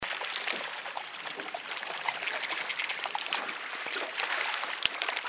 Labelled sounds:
Cook's Petrel (Pterodroma cookii)
- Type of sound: call
- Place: Hauraki Gulf, Auckland, New Zealand
- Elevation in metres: -50
- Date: 2015-11-26 16:30